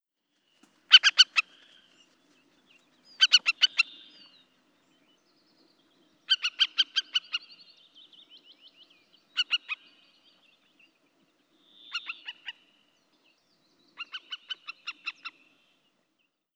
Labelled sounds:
Hen Harrier (Circus cyaneus)
- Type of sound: alarm call
- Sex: female
- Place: Gransjön, Vilhelmina Municipality, Västerbotten County, Sweden
- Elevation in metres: 550
- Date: 2022-06-10 11:30
- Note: Recorded during retrieval of concealed microphones. Actual site within larger area